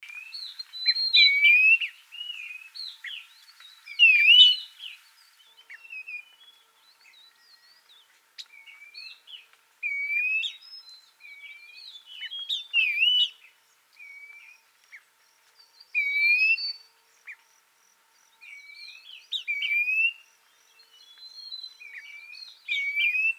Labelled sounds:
Streaked Wren-Babbler (Gypsophila brevicaudata)
- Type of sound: song
- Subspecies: leucosticta
- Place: Hulu Selangor District, Selangor, Malaysia
- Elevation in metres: 1700
- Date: 2020-01-15 08:00